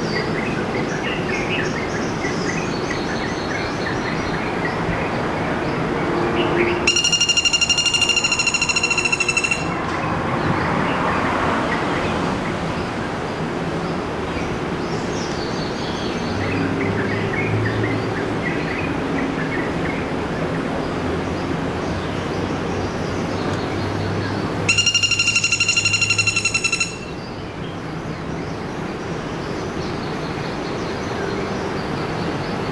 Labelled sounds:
Common Flameback (Dinopium javanense)
- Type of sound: call